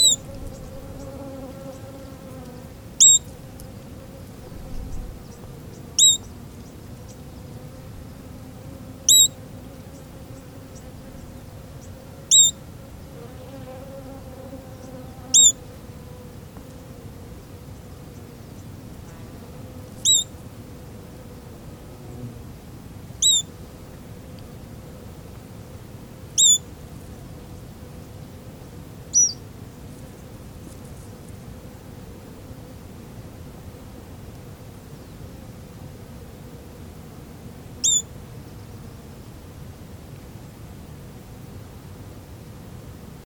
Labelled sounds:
Black-throated Thistletail (Asthenes harterti)
- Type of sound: call